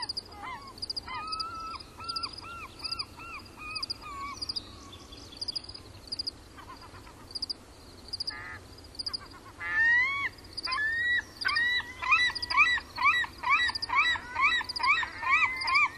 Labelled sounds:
Glaucous-winged Gull (Larus glaucescens)
- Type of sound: call